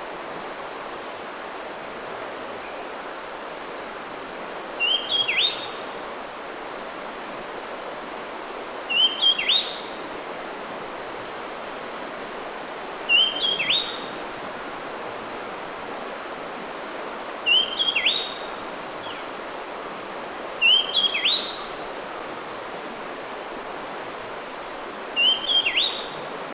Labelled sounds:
White-chested Babbler (Pellorneum rostratum)
- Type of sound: song